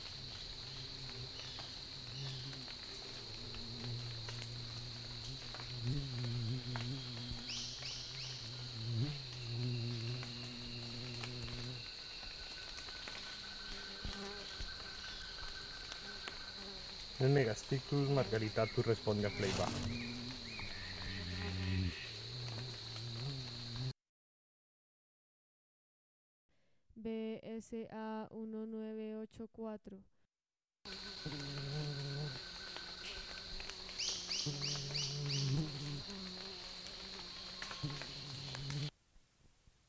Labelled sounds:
Pearly Antshrike (Megastictus margaritatus)
- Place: PNN Chiribiquete, sararamano, Colombia
- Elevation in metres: 350
- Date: 2000-01-04